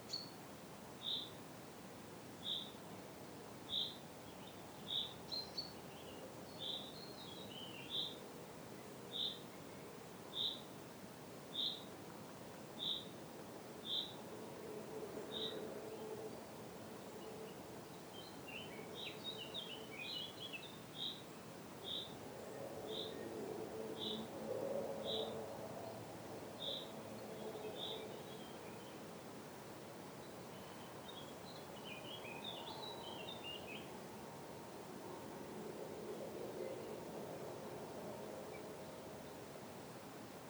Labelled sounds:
Common Chaffinch (Fringilla coelebs)